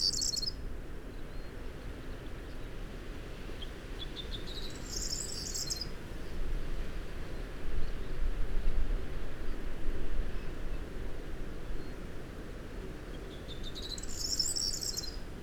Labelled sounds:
Corn Bunting (Emberiza calandra)
- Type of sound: song